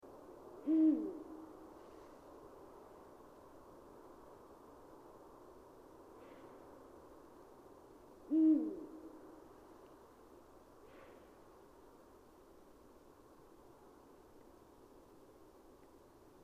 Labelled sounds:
Eurasian Eagle-Owl (Bubo bubo)
- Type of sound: song
- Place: Karlsborg, Västergötland, Sweden
- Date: 2008-02-19
- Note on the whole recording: Female replay